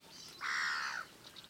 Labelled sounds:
Black-headed Gull (Chroicocephalus ridibundus)
- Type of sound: call
- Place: Landkreis Vorpommern-Greifswald (near Bugewitz), Mecklenburg-Vorpommern, Germany
- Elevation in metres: 0
- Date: 2020-07-12 06:00